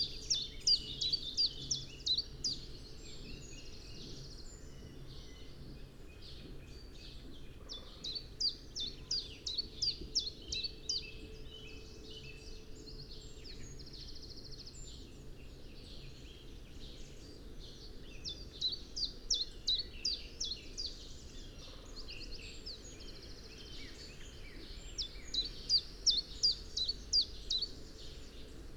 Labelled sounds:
Common Chiffchaff (Phylloscopus collybita)
- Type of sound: song